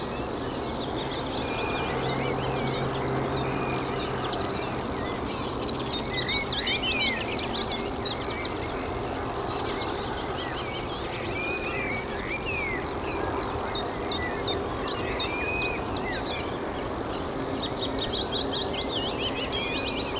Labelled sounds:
Savi's Warbler (Locustella luscinioides)
- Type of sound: song
- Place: Kalmthout, Antwerpen, Vlaanderen, Belgium
- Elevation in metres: 10
- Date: 2018-04-21 00:00